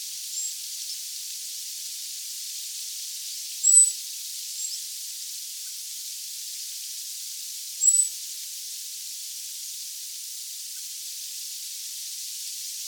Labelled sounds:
Common Blackbird (Turdus merula)
- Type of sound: call